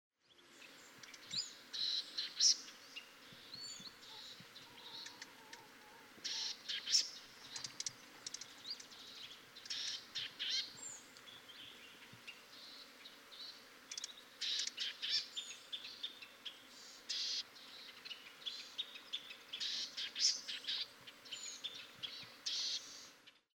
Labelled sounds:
Variable Sunbird (Cinnyris venustus)
- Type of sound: call
- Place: Harenna Forest, Ethiopia
- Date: 2015-12-12 10:00